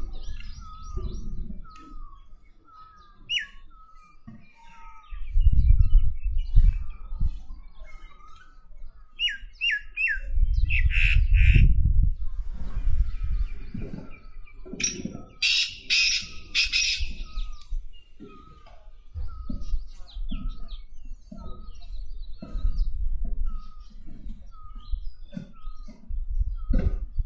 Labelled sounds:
Black Francolin (Francolinus francolinus)
- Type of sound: call